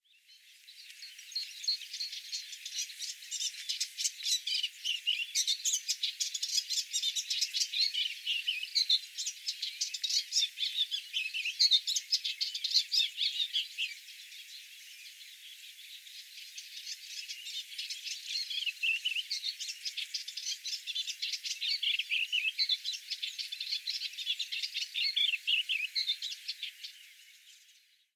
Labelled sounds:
Eastern Olivaceous Warbler (Iduna pallida)
- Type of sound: song
- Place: Karataş, Adana, Turkey
- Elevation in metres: 0
- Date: 2014-04-27 09:00
- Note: Some filtering of noise